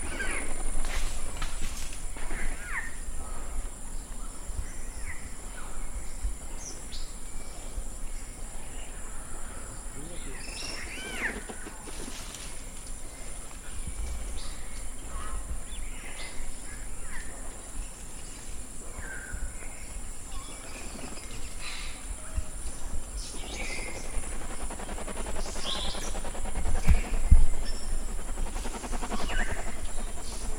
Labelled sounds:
Principe Starling (Lamprotornis ornatus)
- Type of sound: song